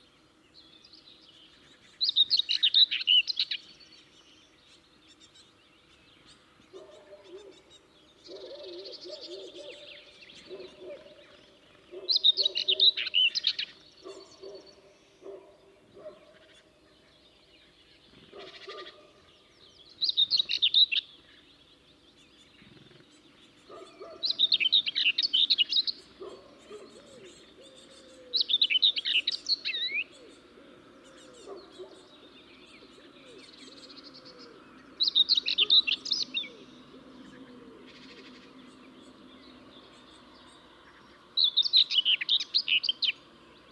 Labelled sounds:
Common Whitethroat (Curruca communis)
- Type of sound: song